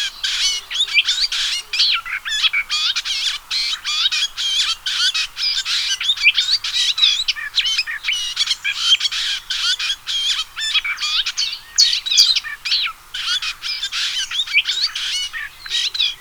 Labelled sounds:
Garden Warbler (Sylvia borin)
- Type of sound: song